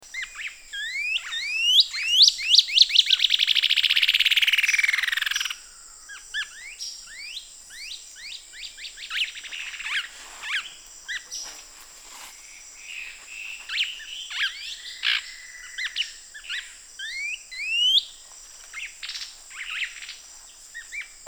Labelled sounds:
Cinereous Antshrike (Thamnomanes caesius)
- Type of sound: song
- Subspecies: glaucus
- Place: Mitu, Vaupes, Colombia
- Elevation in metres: 190
- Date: 2011-06-09 10:50
- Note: natural vocalization, from a female bird in a large mixed flock